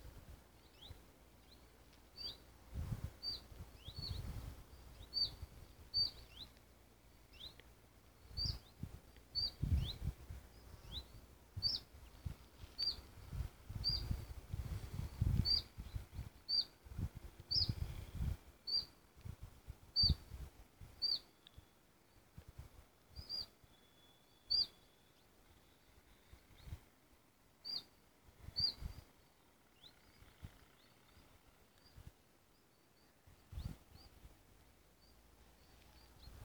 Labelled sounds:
Common Chiffchaff (Phylloscopus collybita)
- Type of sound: call